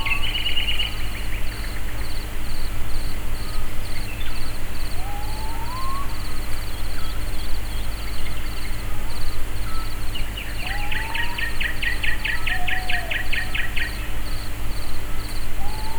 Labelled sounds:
Eurasian Scops Owl (Otus scops)